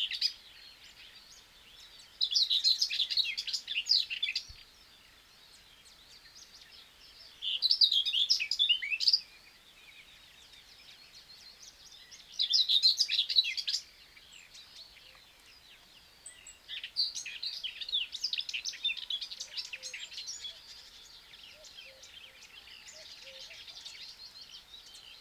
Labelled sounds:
Common Whitethroat (Curruca communis)